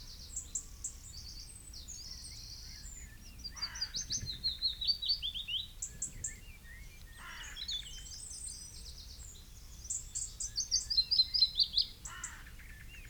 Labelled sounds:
Willow Warbler (Phylloscopus trochilus)